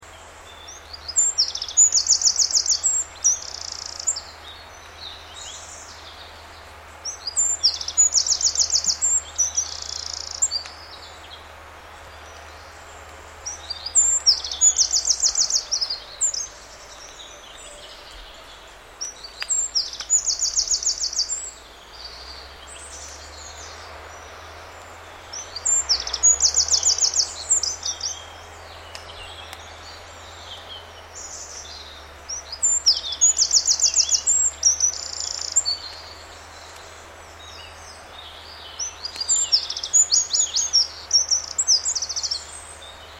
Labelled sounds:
Eurasian Wren (Troglodytes troglodytes)
- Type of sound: song
- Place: Sisalde, Ames, A Coruña, Galicia, Spain
- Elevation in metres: 30
- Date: 2021-12-11 10:00